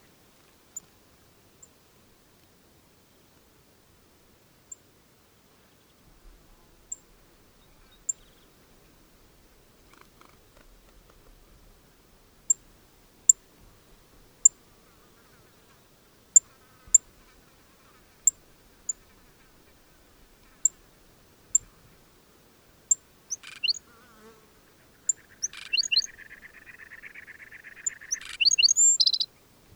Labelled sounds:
Black-throated Sparrow (Amphispiza bilineata)